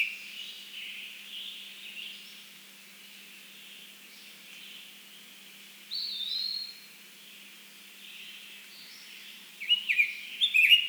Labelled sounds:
Summer Tanager (Piranga rubra)
- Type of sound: song